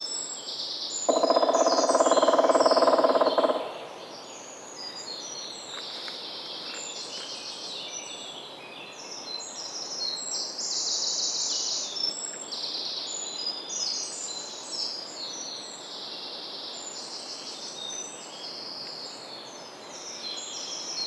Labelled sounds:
Black Woodpecker (Dryocopus martius)
- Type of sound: drumming
- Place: Siebentischwald, Augsburg, Bavarian Swabia, Bavaria, Germany
- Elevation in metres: 500
- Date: 2014-05-10 08:30
- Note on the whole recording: in mixed forest on little area of "Fagus sylvatica"